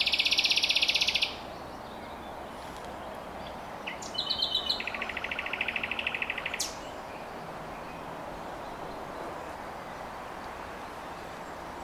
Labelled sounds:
Common Nightingale (Luscinia megarhynchos)
- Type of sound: song